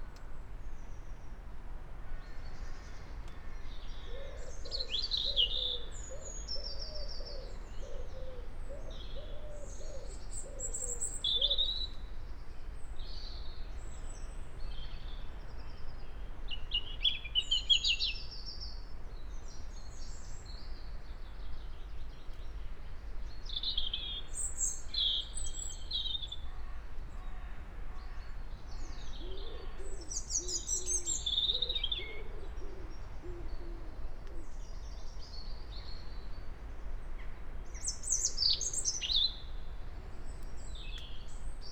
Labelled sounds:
European Robin (Erithacus rubecula)
- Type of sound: song